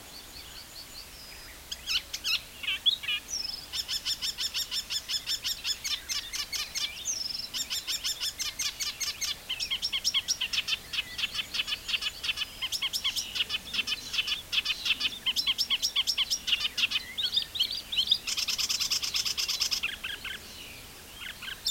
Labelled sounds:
Icterine Warbler (Hippolais icterina)
- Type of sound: song